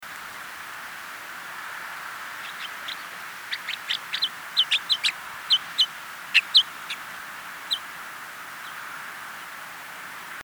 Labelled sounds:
Grey-crowned Rosy Finch (Leucosticte tephrocotis)
- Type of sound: flight call
- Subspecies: umbrina
- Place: St. Paul Island, Pribilof's, Alaska, United States
- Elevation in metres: 60
- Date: 2015-05-25 07:36